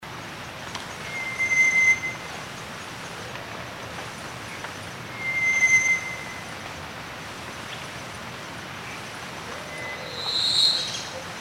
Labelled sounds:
Spangled Drongo (Dicrurus bracteatus)
- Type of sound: call
- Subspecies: longirostris
- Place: Solomon Islands mid Baranaigasi Ridge, Makira, Solomon Islands
- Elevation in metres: 550
- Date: 2006-12-05 08:05